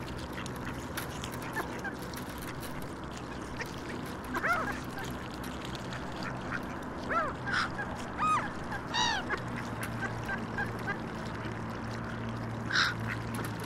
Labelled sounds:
Mediterranean Gull (Ichthyaetus melanocephalus)
- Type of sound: call